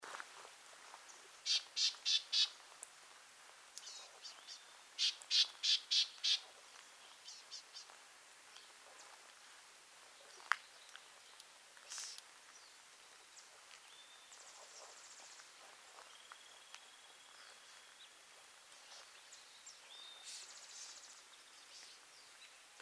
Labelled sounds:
Black-tailed Gnatcatcher (Polioptila melanura)
- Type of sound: call
- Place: Saguaro National Park (near Tucson), Pima County, Arizona, United States
- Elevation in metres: 850
- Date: 2014-08-25 06:30
- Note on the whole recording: Natural vocalizations from the same pair as in XC196884 (male already in non-breeding plumage) about 1-2m up in hilly terrain with dense Saguaro cactus and thornscrub